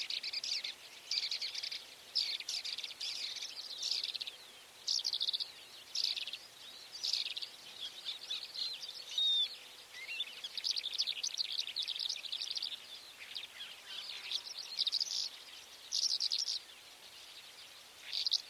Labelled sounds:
Mediterranean Short-toed Lark (Alaudala rufescens)
- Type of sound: song